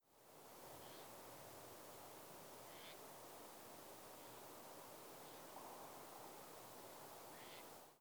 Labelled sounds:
Eurasian Jay (Garrulus glandarius)
- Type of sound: call
- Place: MONT Route de Wibrin (near Mont-Houffalize), Luxembourg, Wallonie, Belgium
- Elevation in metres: 440
- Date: 2018-11-11 08:16